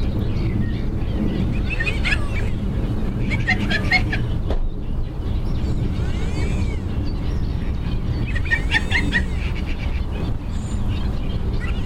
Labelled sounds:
Common Pochard (Aythya ferina)
- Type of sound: song